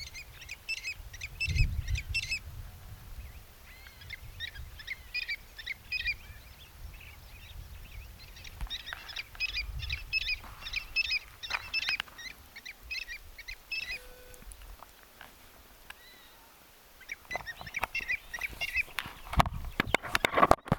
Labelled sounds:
Orange River Francolin (Scleroptila gutturalis)
- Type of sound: call